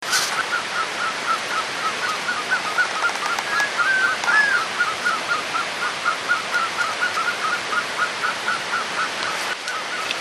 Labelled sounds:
Andean Guan (Penelope montagnii)
- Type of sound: alarm call, flight call
- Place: Provincia de Imbabura, Ecuador
- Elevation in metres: 2750
- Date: 2018-01-12 07:30